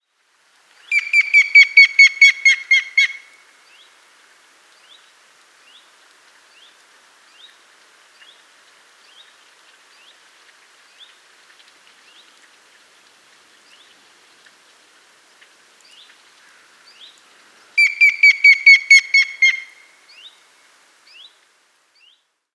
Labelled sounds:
Grey-headed Woodpecker (Picus canus)
- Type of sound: song
- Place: Flatanger, Nord-Trøndelag, Norway
- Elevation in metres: 220
- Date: 2016-05-10 15:00